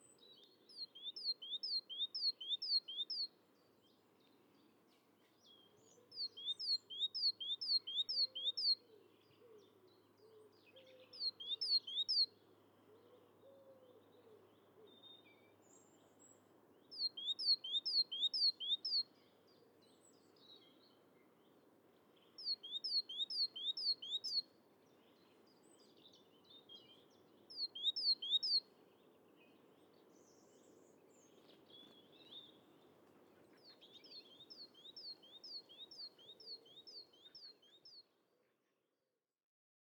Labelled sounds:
Great Tit (Parus major)
- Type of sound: song
- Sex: male
- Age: adult
- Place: Helgøya, Ringsaker, Hedmark, Norway
- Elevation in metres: 280
- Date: 2024-04-21 10:25